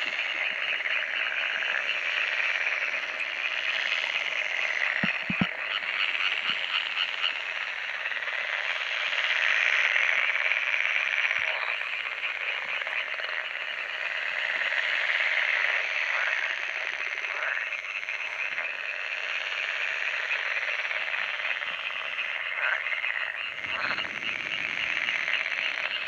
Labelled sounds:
Pool Frog (Pelophylax lessonae)
- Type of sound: advertisement call